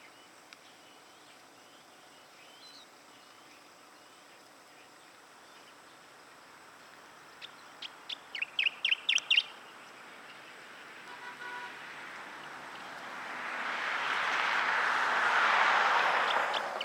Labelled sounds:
Striated Grassbird (Megalurus palustris)
- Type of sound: song